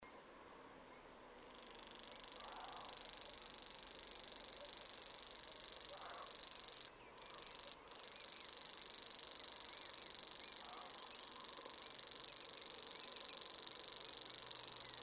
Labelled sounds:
Common Grasshopper Warbler (Locustella naevia)
- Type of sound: song, song night
- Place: Vistula Road, Stub City, Poland (Ulica Wiślana, Karczew nad Wisłą), Poland
- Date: 2012-06-21 22:18
- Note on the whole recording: Little unusually harsh voice, with false syllable like in 4.8s; 5.6s; 6.4 and so on, Roe Deer barking in background, interaction with Pheasant going to roost